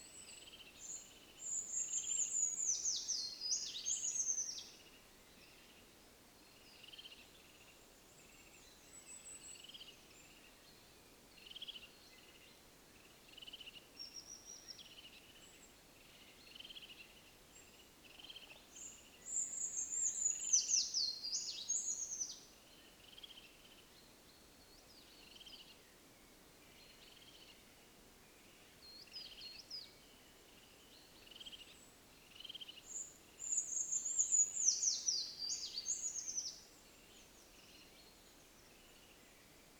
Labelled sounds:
Eurasian Treecreeper (Certhia familiaris)
- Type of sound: song